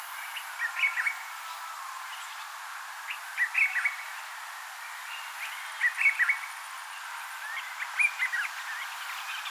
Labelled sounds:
Dark-capped Bulbul (Pycnonotus tricolor)
- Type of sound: song
- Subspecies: layardi
- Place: Research Flats on campus, University of Dar es salaam, Tanzania
- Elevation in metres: 100
- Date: 2018-10-27 15:42
- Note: Volume increase and high pass filter applied using Audacity Background noise from loud radio from neighbour